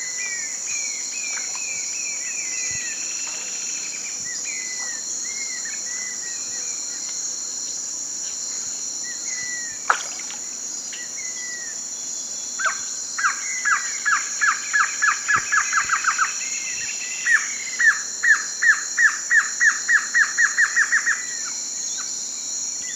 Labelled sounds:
Glossy Antshrike (Sakesphorus luctuosus)
- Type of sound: song